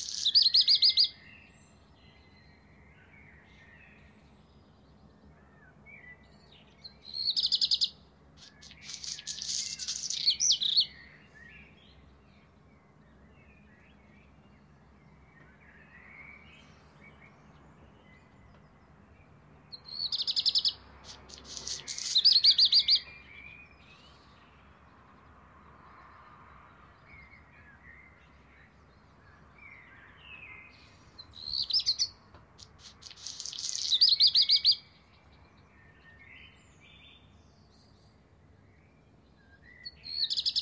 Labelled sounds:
Black Redstart (Phoenicurus ochruros)
- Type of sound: song